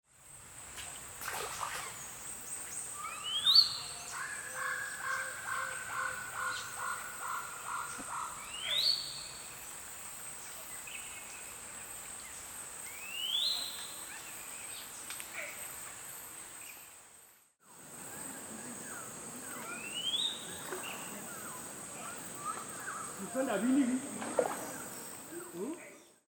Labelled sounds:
Boyer's Cuckooshrike (Coracina boyeri)
- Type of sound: call
- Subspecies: boyeri
- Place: Iniok, East Sepik Province, Papua New Guinea
- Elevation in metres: 45
- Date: 2010-06-15 17:45